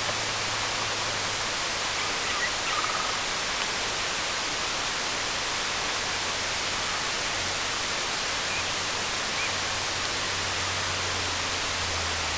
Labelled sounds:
Siberian Jay (Perisoreus infaustus)
- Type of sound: song